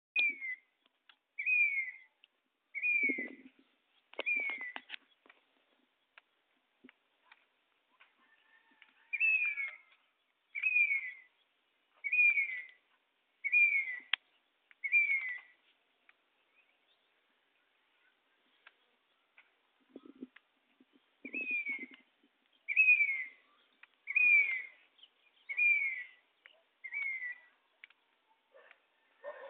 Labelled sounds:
Grey-bellied Cuckoo (Cacomantis passerinus)
- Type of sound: call
- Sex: male
- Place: Melghat Tiger Reserve, Maharashtra, India
- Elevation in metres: 650
- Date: 2013-08-17 13:04
- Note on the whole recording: This is the complete recording. The bird kept singing even after I stopped my recording. This was the first time I had seen this bird. It was sitting on a tree which was nearly 10 feet away from me and the bird was sitting on a branch that was nearly 20 feet high. The habitat was moist deciduous patch of a forest. The bird I spotted was male. I checked from Grimmett-Inskipp (my field guide) and recognized it by this peculiar pattern of white bands on its undertail coverts. I knew it was some kind of cuckoo due to the type of repetitive calls it made. Rest of the body was grey. Ventral plumage was light grey and dorsal plumage was dark grey. The bird was simply sitting on a branch and calling regularly in the notes - pee-pipee-pipee... Call was ascending in scale and high pitched with each repetition